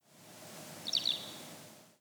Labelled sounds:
Eurasian Skylark (Alauda arvensis)
- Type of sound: nocturnal flight call
- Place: Cordes-sur-Ciel, Tarn, Occitanie, France
- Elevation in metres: 280
- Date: 2020-10-29 06:00